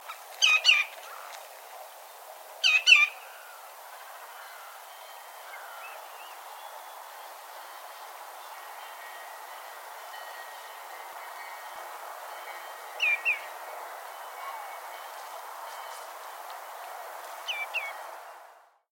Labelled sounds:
Common Greenshank (Tringa nebularia)
- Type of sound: flight call
- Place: Chablais de Cudrefin, VD, Switzerland
- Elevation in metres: 420
- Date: 2017-08-09 17:30